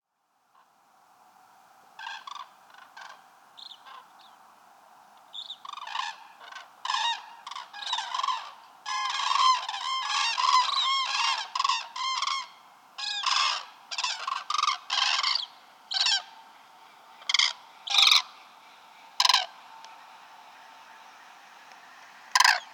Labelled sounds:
Common Crane (Grus grus)
- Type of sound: nocturnal flight call
- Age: adult, juvenile
- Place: Panazol, Haute-Vienne, Nouvelle-Aquitaine, France
- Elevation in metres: 300
- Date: 2021-10-25 04:25